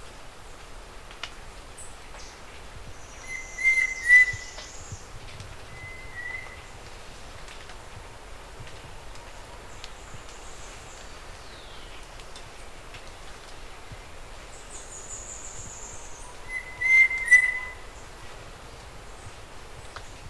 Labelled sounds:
Yellow-breasted Antpitta (Grallaria flavotincta)
- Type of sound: song